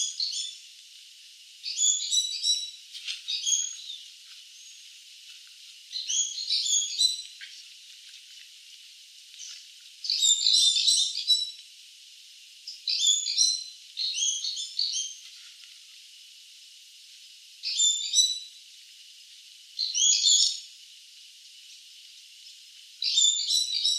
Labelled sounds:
Crested Ant Tanager (Habia cristata)
- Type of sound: song